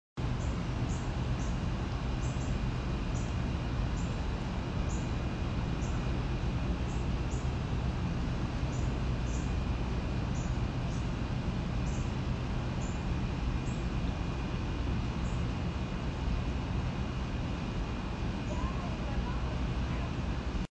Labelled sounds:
Northern Cardinal (Cardinalis cardinalis)
- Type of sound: call
- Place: Austin St, Houston, Harris County, Texas, United States
- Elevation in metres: 10
- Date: 2020-09-08 16:15